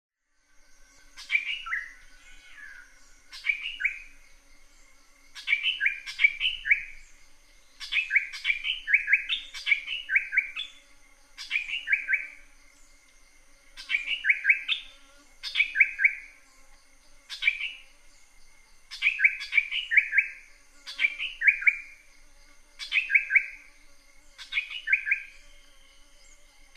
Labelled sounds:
Shining Drongo (Dicrurus atripennis)
- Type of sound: song
- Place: Atewa Range, Sagyimase, Ghana
- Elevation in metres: 420
- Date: 2022-03-11 12:30